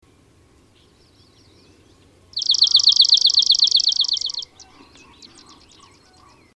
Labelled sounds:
Swamp Sparrow (Melospiza georgiana)
- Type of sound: song
- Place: White River Wildlife Area, WI, United States
- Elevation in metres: 250
- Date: 2005-05-16